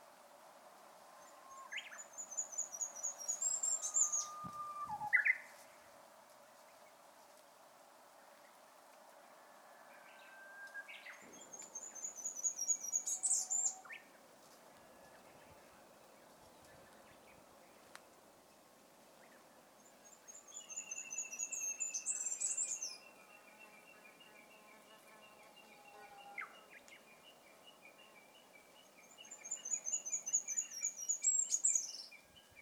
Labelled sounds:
Goldcrest (Regulus regulus)
- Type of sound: song